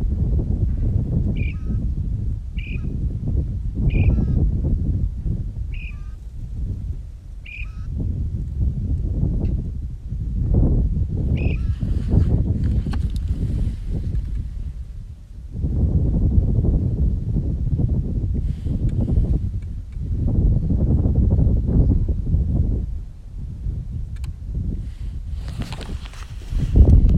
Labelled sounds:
Loggerhead Shrike (Lanius ludovicianus)